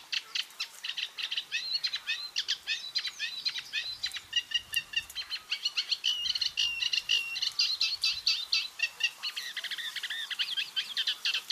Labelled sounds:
Eurasian Reed Warbler (Acrocephalus scirpaceus)
- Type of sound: song